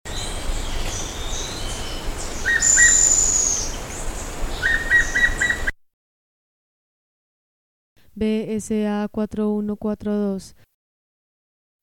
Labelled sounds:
Spotted Barbtail (Premnoplex brunnescens)
- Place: Territorio Kofán, Cuenca alta de los ríos Rumiyaco y Ranchería-Maloca Taita Querubín, Colombia
- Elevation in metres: 800
- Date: 1998-01-09